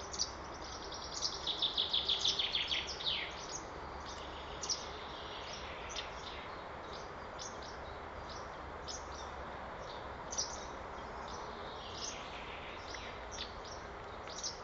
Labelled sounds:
White Wagtail (Motacilla alba)